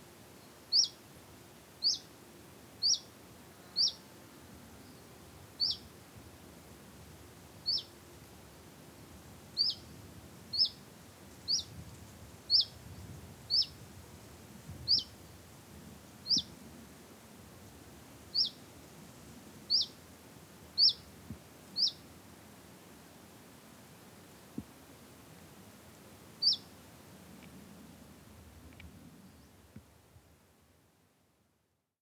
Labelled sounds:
Common Chiffchaff (Phylloscopus collybita)